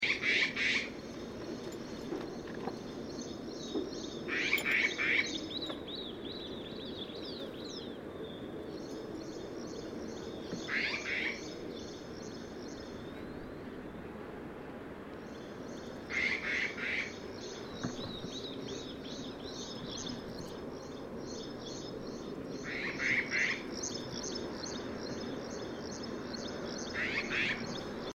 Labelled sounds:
Asir Magpie (Pica asirensis)
- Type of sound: call
- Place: تنومة, Tanomah, Aseer Province, Saudi Arabia
- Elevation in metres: 2300
- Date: 2022-08-18 09:00